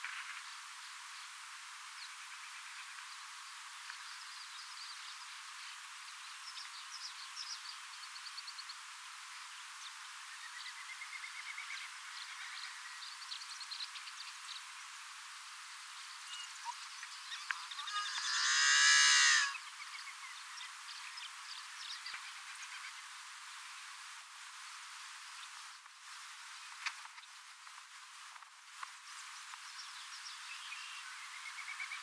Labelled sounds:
Yellow-headed Blackbird (Xanthocephalus xanthocephalus)